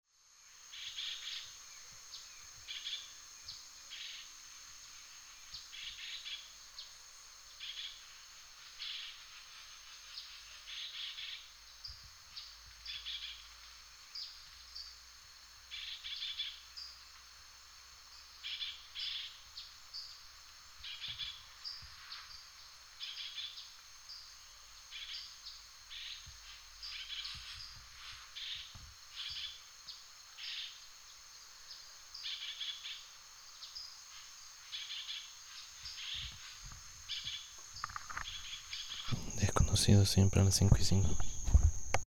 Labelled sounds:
Olive-backed Euphonia (Euphonia gouldi)
- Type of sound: call
- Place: Hopeville, Toledo District, Belize
- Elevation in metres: 10
- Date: 2016-12-09 17:00